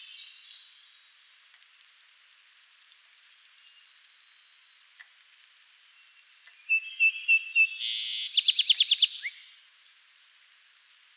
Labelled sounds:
Song Sparrow (Melospiza melodia)
- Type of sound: song